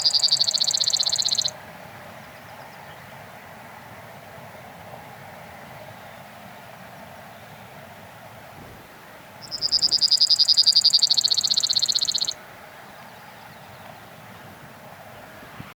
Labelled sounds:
Brewer's Sparrow (Spizella breweri)
- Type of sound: song